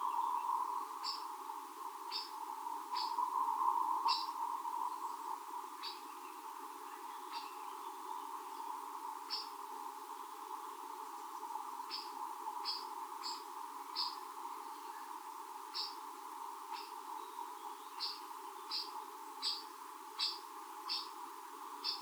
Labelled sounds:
Great Spotted Woodpecker (Dendrocopos major)
- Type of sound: alarm call